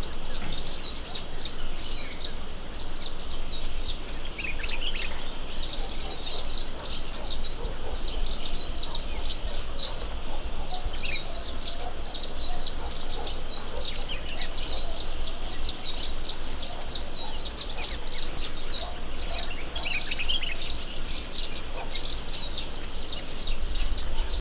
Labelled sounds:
Brown-winged Parrotbill (Sinosuthora brunnea)
- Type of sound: call